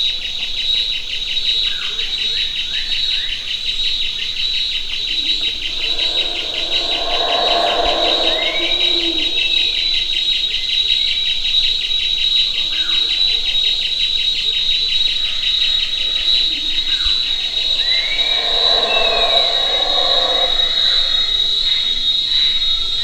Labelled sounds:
Tawny-winged Woodcreeper (Dendrocincla anabatina)
- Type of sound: song